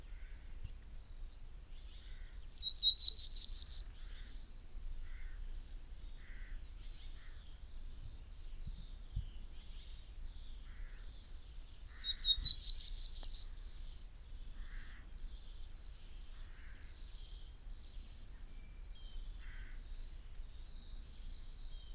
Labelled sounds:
Yellowhammer (Emberiza citrinella)
- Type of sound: song
- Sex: male
- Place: Ryedale District (near Helperthorpe), North Yorkshire, England, United Kingdom
- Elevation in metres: 80
- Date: 2013-05-19 06:24